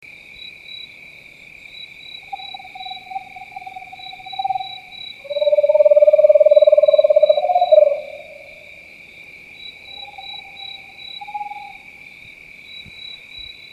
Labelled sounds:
Eastern Screech Owl (Megascops asio)
- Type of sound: call
- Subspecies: mccallii
- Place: Bentsen-Rio Grande SP, Texas, United States
- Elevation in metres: 33
- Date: 2005-12-15 20:00